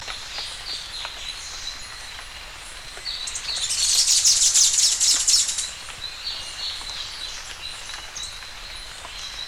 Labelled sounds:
Black-eared Hemispingus (Sphenopsis melanotis)
- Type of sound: chatter
- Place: San Isidro lodge, Napo, Ecuador
- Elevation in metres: 1800
- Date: 2006-02-14 09:00
- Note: ID certainty 100%. (Archiv. tape 191 side B track 28 seq. A)